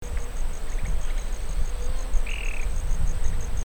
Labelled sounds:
Yellow Tyrannulet (Capsiempis flaveola)
- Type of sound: call
- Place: Ramal Seringal Cachoeira, Xapuri, Acre, Brazil
- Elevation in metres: 260
- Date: 2013-06-23 08:00